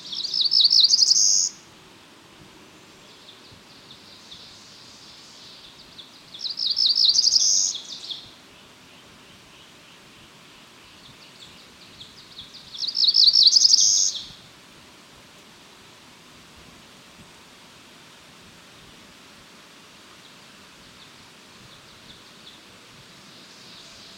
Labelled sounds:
Cerulean Warbler (Setophaga cerulea)
- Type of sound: song